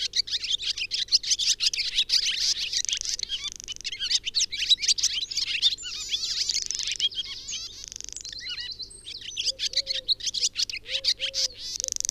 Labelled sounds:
Barn Swallow (Hirundo rustica)